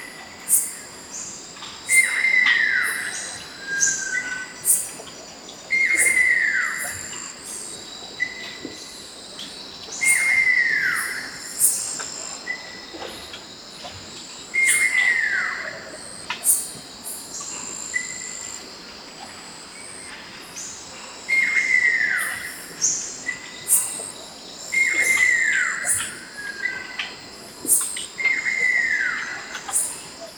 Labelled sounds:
Great Eared Nightjar (Lyncornis macrotis)
- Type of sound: song